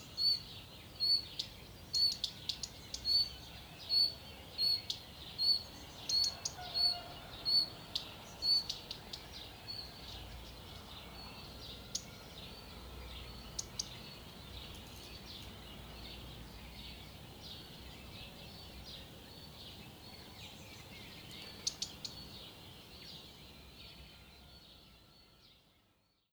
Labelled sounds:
Common Redstart (Phoenicurus phoenicurus)